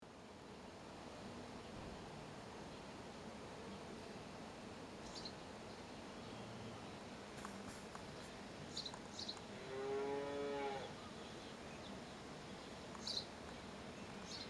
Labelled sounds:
House Sparrow (Passer domesticus)
- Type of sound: song
- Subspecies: domesticus
- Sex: male
- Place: Toky, Pidvolochys'kyi district, Ternopil's'ka oblast, Ukraine
- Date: 2020-05-19 13:43